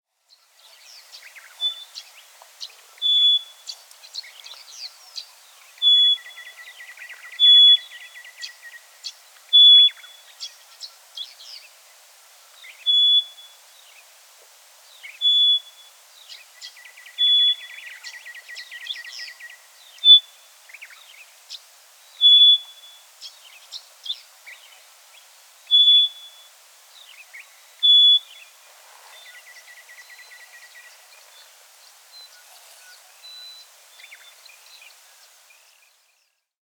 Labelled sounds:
Black Honeyeater (Sugomel niger)
- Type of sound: song
- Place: Sturt NP, Olive Downs area, New South Wales, Australia
- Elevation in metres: 190
- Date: 2020-08-25 07:00